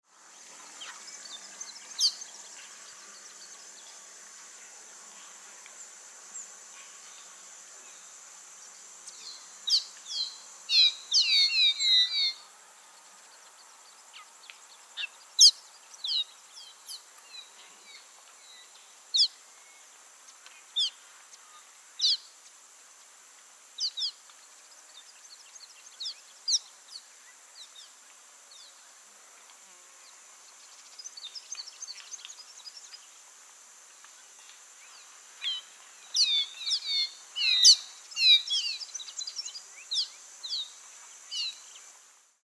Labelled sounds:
Lesser Striped Swallow (Cecropis abyssinica)
- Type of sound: flight call
- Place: Queen Elizabeth National Park, Kasese, Western Region, Uganda
- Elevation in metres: 950
- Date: 2015-03-02 16:11